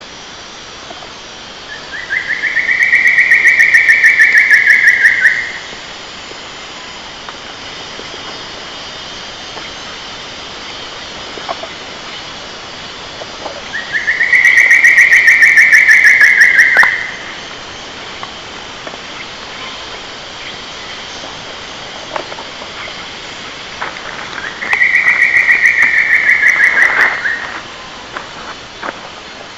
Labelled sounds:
Buff-throated Woodcreeper (Xiphorhynchus guttatus)
- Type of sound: song
- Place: Puerto Ayacucho, Raudal Atures, Rio Orinoco, Amazonas, Venezuela
- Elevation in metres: 40
- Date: 2011-03-24 06:00